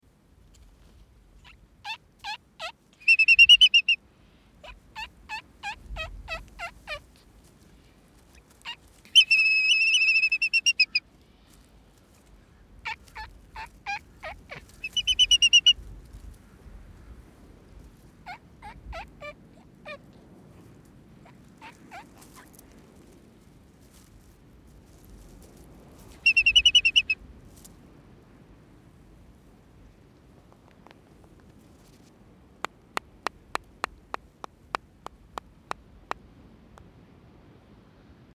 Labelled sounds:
Laysan Albatross (Phoebastria immutabilis)
- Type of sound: call, duet
- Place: Isla Clarion, Mexico
- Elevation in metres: 10
- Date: 2022-03-05 15:30
- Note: call, clappering bill